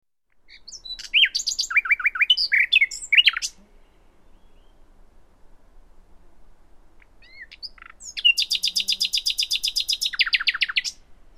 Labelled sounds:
Common Nightingale (Luscinia megarhynchos)
- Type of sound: song
- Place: Kuusamo, Finland
- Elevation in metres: 260
- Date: 1992-06-18